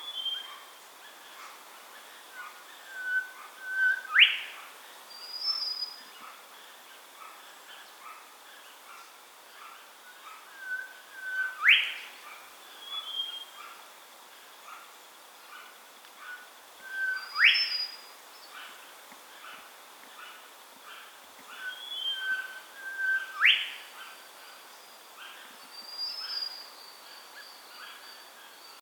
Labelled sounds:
Sulphur-vented Whistler (Pachycephala sulfuriventer)
- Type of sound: song